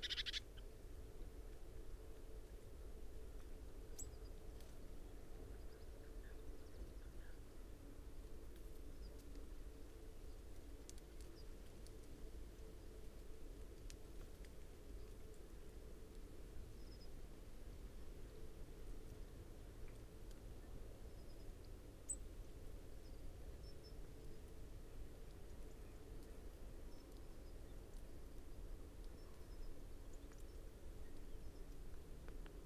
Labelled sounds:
Eurasian Blue Tit (Cyanistes caeruleus)
- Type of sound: call